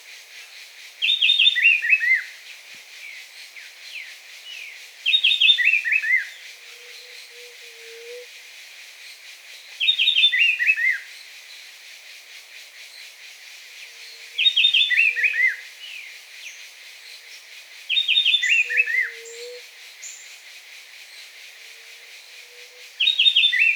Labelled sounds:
White-breasted Wood Wren (Henicorhina leucosticta)
- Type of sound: song
- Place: Mana Dulce, Cundinamarca, Colombia
- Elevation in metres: 380
- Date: 2020-04-04 07:00
- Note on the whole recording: same ind. as XC541894